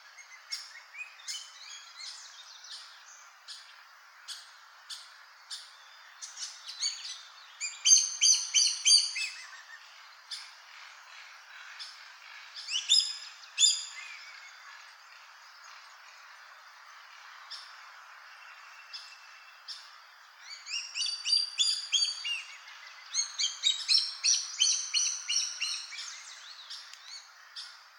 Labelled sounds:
Common Black Hawk (Buteogallus anthracinus)
- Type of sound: song